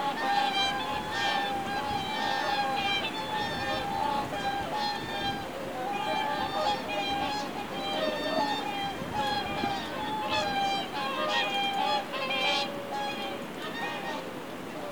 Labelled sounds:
Whooper Swan (Cygnus cygnus)
- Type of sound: call